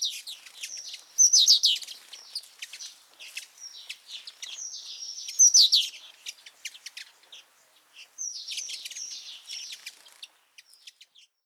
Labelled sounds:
Whiskered Yuhina (Yuhina flavicollis)
- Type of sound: call